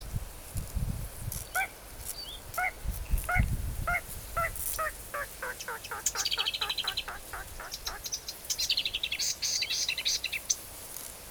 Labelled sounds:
Little Crake (Zapornia parva)
- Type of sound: song
- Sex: male
- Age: adult
- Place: Novoe Arlanovo, Yalchiksky District, Chuvashia Republic, Russian Federation
- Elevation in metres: 120
- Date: 2023-05-27 20:00